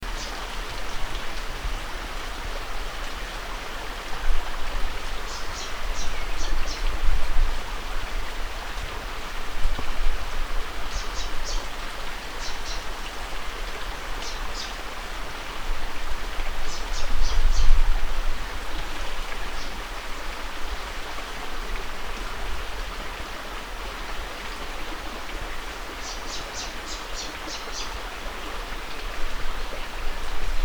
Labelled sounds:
Ludwig's Double-collared Sunbird (Cinnyris ludovicensis)
- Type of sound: call
- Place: Morro do Moco - higher areas (ANGOLA BIRDING ROUTE), Angola
- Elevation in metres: 2300
- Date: 2021-08-30 11:00